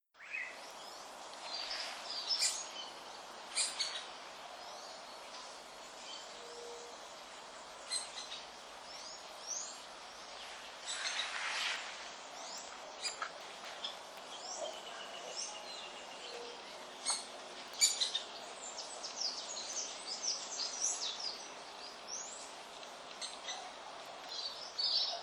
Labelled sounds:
Little Woodpecker (Veniliornis passerinus)
- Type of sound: call
- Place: Alto dos Ypes, Mogi-Guaçu-SP, Brazil
- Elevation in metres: 650
- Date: 2018-07-15 08:38